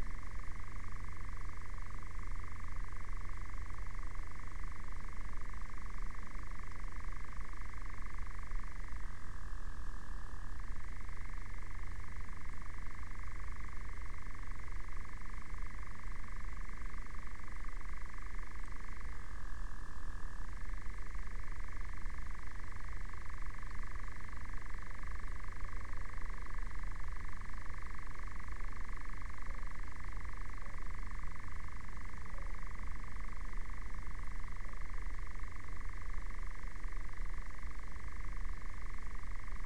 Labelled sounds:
European Nightjar (Caprimulgus europaeus)
- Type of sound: song